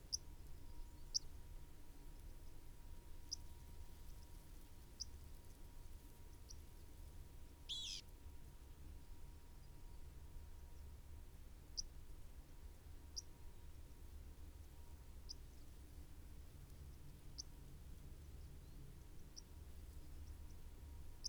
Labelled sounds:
Corn Bunting (Emberiza calandra)
- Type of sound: call